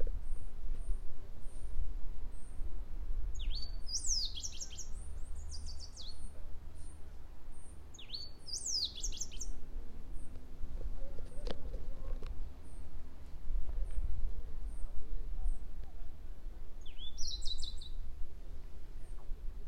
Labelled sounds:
Tricolored Brushfinch (Atlapetes tricolor)
- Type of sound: song